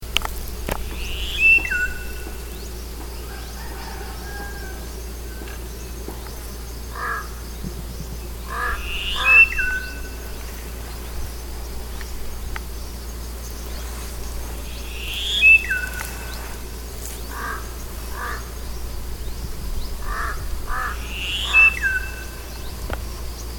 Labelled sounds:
Palawan Drongo (Dicrurus palawanensis)
- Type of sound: call
- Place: Cuyo Island, Philippines
- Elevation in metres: 30
- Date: 2014-02-26 08:30